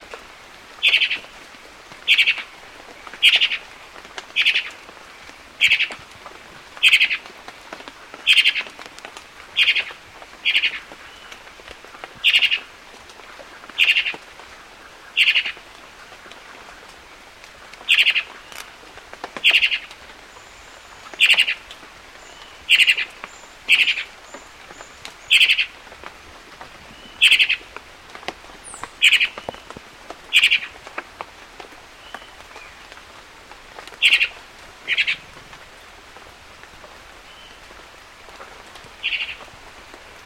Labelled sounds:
Bicolored Antvireo (Dysithamnus occidentalis)
- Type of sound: call
- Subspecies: punctitectus
- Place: Cabañas San Isidro, Napo, Cosanga, Ecuador
- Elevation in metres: 2000
- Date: 2008-10-31 06:10